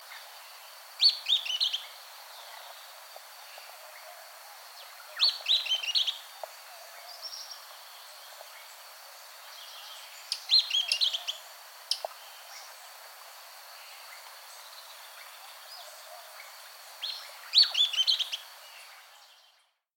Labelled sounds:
Sooty-headed Tyrannulet (Phyllomyias griseiceps)
- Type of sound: song
- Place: Wild Sumaco, Napo, Ecuador
- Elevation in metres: 1700
- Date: 2017-10-20 07:00